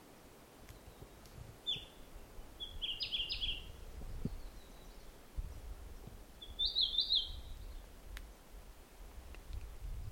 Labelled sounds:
Whistler's Warbler (Phylloscopus whistleri)